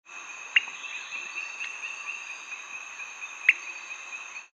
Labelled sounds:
Blackish Nightjar (Nyctipolus nigrescens)
- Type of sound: call
- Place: Mozeskreek area, W Suriname, Suriname
- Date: 2014-03-13 05:30